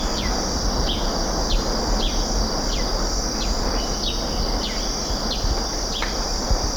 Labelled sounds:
Northern Grey-headed Sparrow (Passer griseus)
- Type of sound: call
- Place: Fajara Golf Course, Gambia
- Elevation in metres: 10
- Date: 1995-11-18